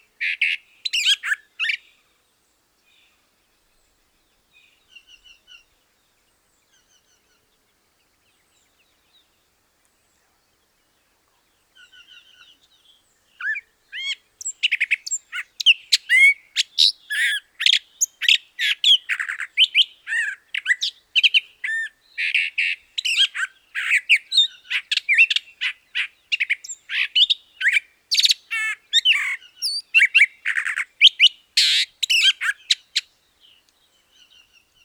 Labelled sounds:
Long-billed Thrasher (Toxostoma longirostre)
- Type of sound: song